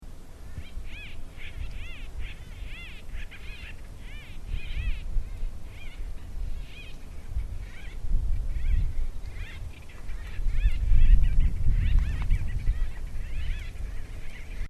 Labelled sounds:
White-fronted Bee-eater (Merops bullockoides)
- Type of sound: flight call
- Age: adult
- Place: Mlilwane Wildlife Reserve, Manzini, Swaziland
- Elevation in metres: 700
- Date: 2010-08-10 12:00
- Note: Recorded in the reserve along the creek bed below Sondzela Backpackers. Recorded with Zoom H2 digital recorder in mp3 format; normalized